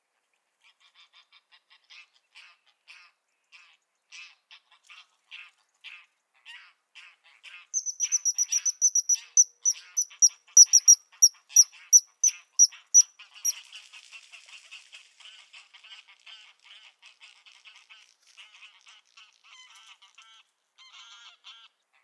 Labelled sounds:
Common Kingfisher (Alcedo atthis)
- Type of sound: call
- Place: Bernissart, Hainaut, Wallonie, Belgium
- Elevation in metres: 20
- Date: 2017-11-03 10:00